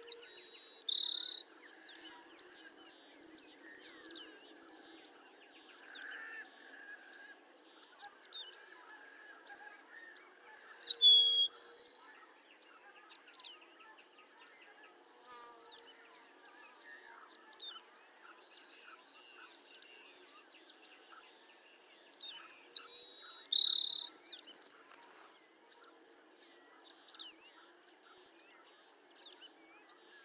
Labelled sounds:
Grassland Sparrow (Ammodramus humeralis)
- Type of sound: song